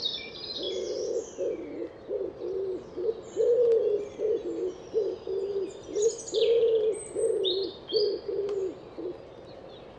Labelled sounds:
Common Wood Pigeon (Columba palumbus)
- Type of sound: song
- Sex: male
- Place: Bernissart, Hainaut, Wallonie, Belgium
- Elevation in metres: 10
- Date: 2021-05-20 00:00